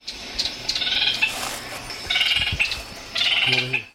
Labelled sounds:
McConnell's Spinetail (Synallaxis macconnelli)
- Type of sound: song
- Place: La Escalera, Bolívar, Venezuela
- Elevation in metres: 1400
- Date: 2015-02-10 10:00